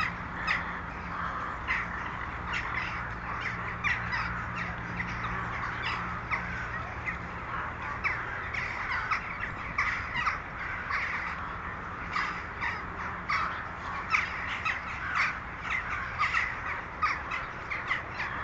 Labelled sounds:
Western Jackdaw (Coloeus monedula)